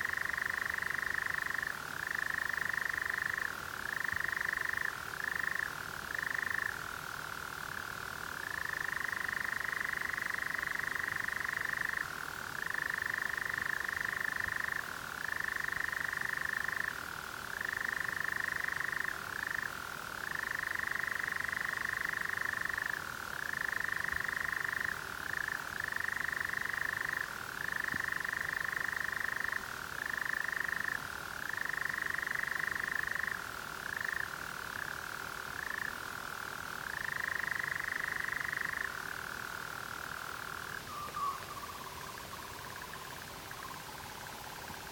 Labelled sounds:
European Nightjar (Caprimulgus europaeus)
- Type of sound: song